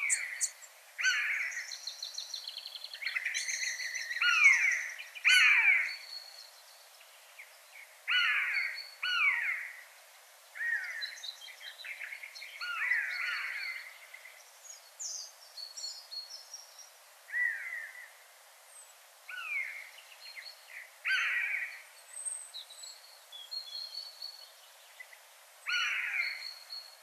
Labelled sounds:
Common Buzzard (Buteo buteo)
- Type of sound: call